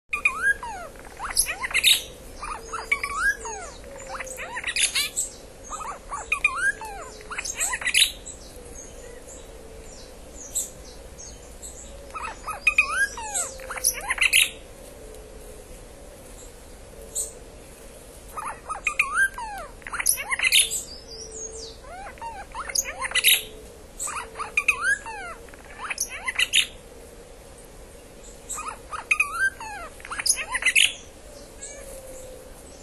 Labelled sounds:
Golden-winged Cacique (Cacicus chrysopterus)
- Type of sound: song
- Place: Termas del Arapey, Salto, Uruguay
- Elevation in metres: 40
- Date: 2015-09-30 13:00